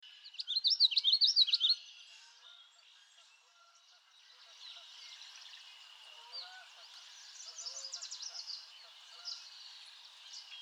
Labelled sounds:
Common Yellowthroat (Geothlypis trichas)
- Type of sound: song
- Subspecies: trichas
- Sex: male
- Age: adult
- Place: Magee Marsh - boardwalk, Lucas County, Ohio, United States
- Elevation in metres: 170
- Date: 2023-05-16 08:37